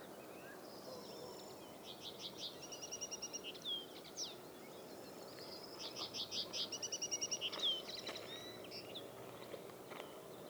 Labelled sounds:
Common Linnet (Linaria cannabina)
- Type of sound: song
- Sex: male
- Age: adult
- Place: Aliste (near Abejera), Zamora, Castilla y León, Spain
- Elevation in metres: 800
- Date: 2024-04-04 10:00